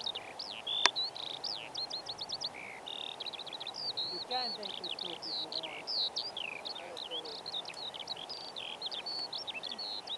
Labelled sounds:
Eurasian Skylark (Alauda arvensis)
- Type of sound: song